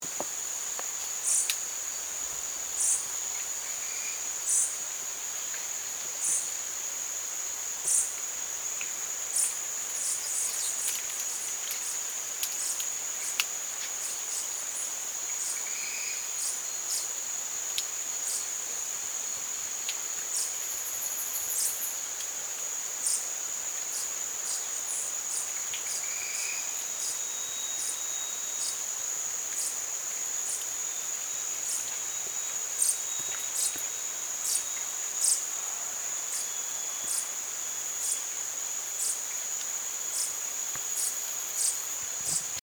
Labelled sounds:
Black-faced Dacnis (Dacnis lineata)
- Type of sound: begging call, call
- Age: juvenile
- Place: Cristalino Jungle Lodge, Alta Floresta, Mato Grosso, Brazil
- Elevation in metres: 260
- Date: 2018-08-05 11:30
- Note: About 40ft away in terra firme. Juvenile following both parents and begging